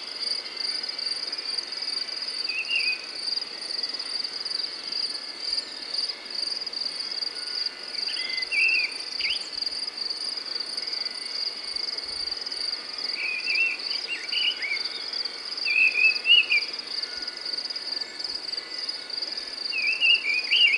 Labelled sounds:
Mistle Thrush (Turdus viscivorus)
- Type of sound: song